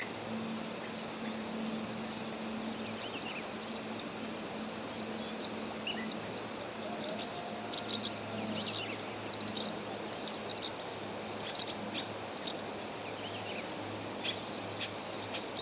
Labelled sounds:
Spectacled Parrotlet (Forpus conspicillatus)
- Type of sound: flight call, song
- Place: Santa María, Boyacá, Colombia
- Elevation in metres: 800
- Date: 2016-04-23 10:30